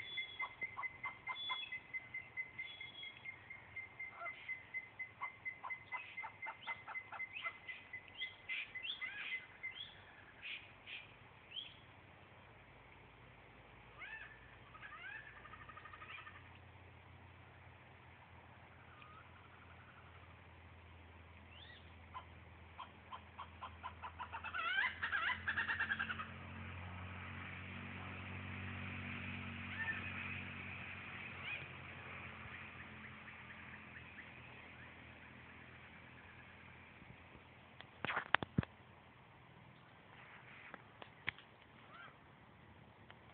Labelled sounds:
Malabar Grey Hornbill (Ocyceros griseus)
- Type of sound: call